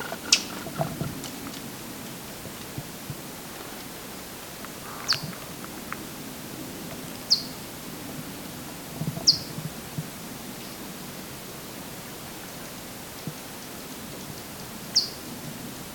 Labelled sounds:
Sooty Fox Sparrow (Passerella unalaschcensis)
- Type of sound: call
- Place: Pacific Crest Trail mile 423, Los Angeles County, California, United States
- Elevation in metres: 1700
- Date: 2018-01-14 14:20
- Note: Sooty fox sparrow heard in response to pishing. Initially one was calling naturally, then I pished, and several birds popped into view and called. Only one was calling during this recording, though. Habitat: north-facing slope with chaparral growing in an area that burned extensively during the Station Fire in 2009. Most of the trees in this area are dead. Equipment: Sony PCM-M10 recorder and a Sennheiser MKE-400 microphone. Edits to the file: trimmed and normalized to -3 dB